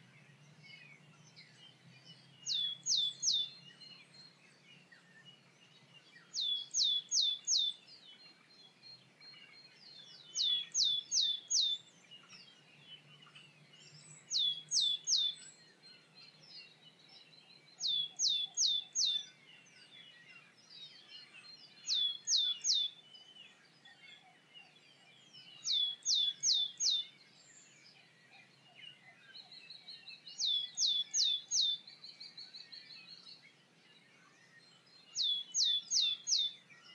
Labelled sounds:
Willow Tit (Poecile montanus)
- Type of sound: song